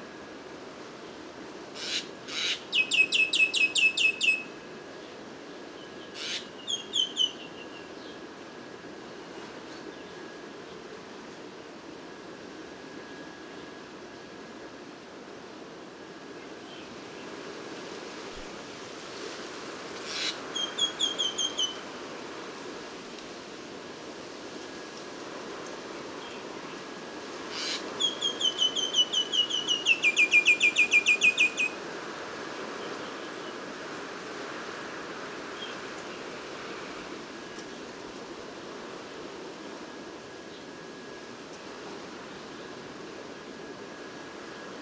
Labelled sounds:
Common Myna (Acridotheres tristis)
- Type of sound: song